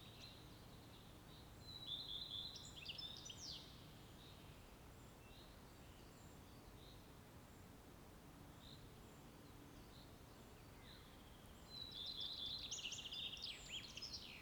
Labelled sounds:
Common Redstart (Phoenicurus phoenicurus)
- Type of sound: song